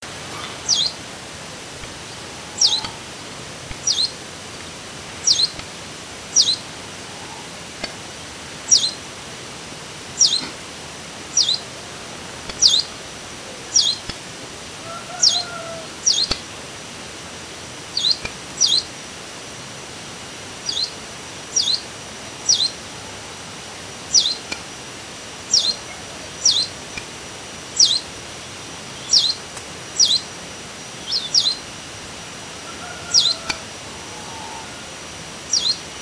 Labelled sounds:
Swallow-tailed Hummingbird (Eupetomena macroura)
- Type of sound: song
- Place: Santa Rita do Novo Destino, Goiás, Chácara Jayrson, Brazil
- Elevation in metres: 500
- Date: 2020-06-21 6:25